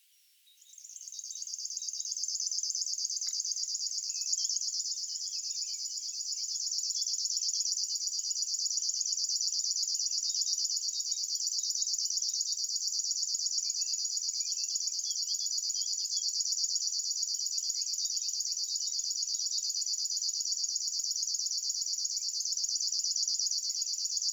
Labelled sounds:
River Warbler (Locustella fluviatilis)
- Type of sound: song
- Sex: male
- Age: adult
- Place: Gmina Stary Sącz (near Stary Sącz), nowosądecki, Małopolskie, Poland
- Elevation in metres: 300
- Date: 2020-06-19 06:30